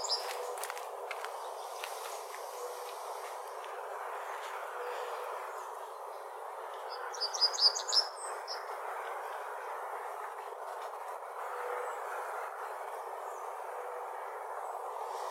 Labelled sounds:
Yellowhammer (Emberiza citrinella)